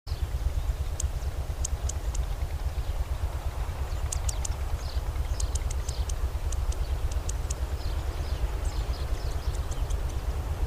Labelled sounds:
Zitting Cisticola (Cisticola juncidis)
- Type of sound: call
- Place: sidi moussa-oualidia, el jadida, marruecos, Morocco
- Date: 2017-06-19